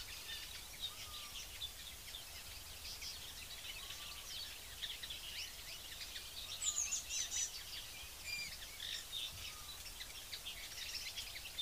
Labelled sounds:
Common Linnet (Linaria cannabina)